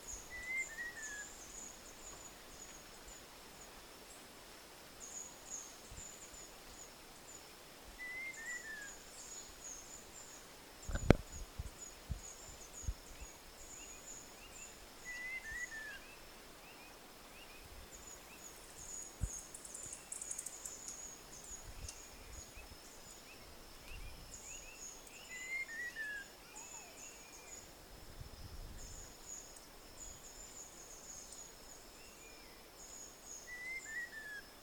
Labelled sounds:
White-breasted Wood Wren (Henicorhina leucosticta)
- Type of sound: song
- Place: TCU Research Station, Costa Rica
- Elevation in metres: 700
- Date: 2011-03-15 07:00